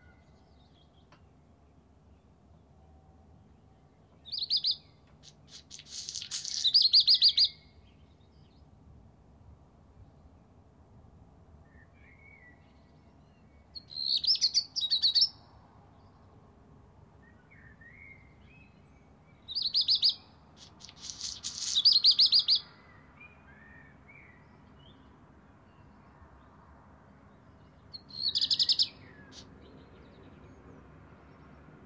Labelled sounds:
Black Redstart (Phoenicurus ochruros)
- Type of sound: song